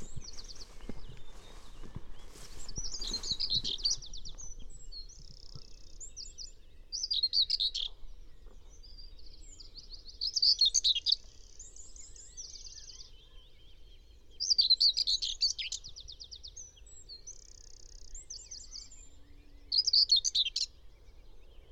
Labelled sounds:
Common Whitethroat (Curruca communis)